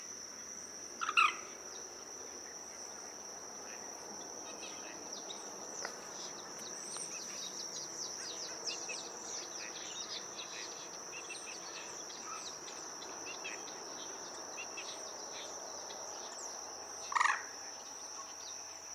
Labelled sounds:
Common Moorhen (Gallinula chloropus)
- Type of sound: call
- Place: Ludo--salinas e ribeira de São Lourenço (percurso norte), Portugal
- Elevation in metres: 0
- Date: 2022-08-26 09:38